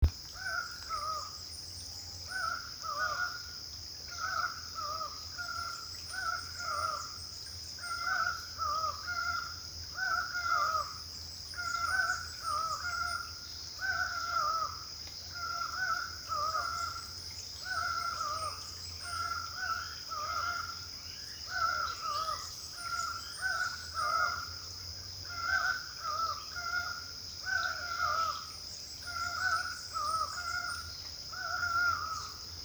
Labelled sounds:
Laughing Falcon (Herpetotheres cachinnans)
- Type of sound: duet, song
- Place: Finca El Placer, El Rosario, Caldas, Colombia
- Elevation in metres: 1300
- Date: 2021-06-29 05:30